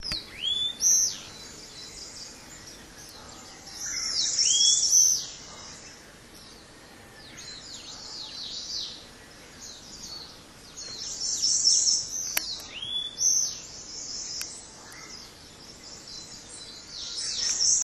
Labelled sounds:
Owston's Tit (Sittiparus owstoni)
- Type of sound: song
- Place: Miyake-mura, Tōkyō-to, Japan
- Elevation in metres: 50
- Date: 2012-05-31 07:30